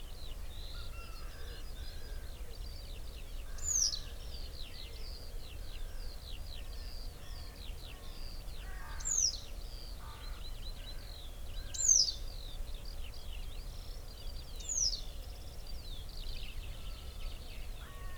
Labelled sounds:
Western Yellow Wagtail (Motacilla flava)